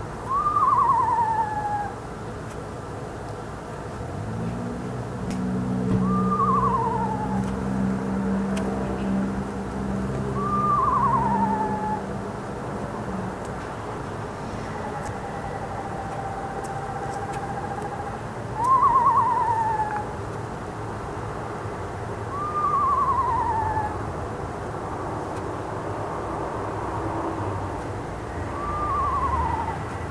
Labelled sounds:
Eastern Screech Owl (Megascops asio)
- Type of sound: call